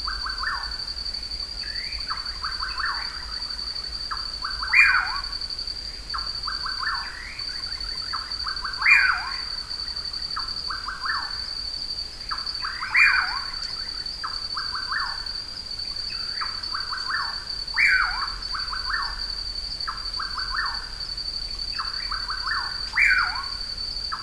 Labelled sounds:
Pauraque (Nyctidromus albicollis)
- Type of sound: song